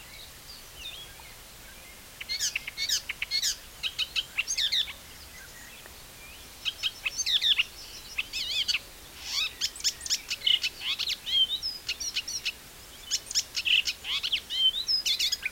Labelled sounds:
Icterine Warbler (Hippolais icterina)
- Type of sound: song
- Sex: male
- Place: Pouzdřany, Břeclav District, South Moravian Region, Czech Republic
- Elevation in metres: 280
- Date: 2016-05-20 13:00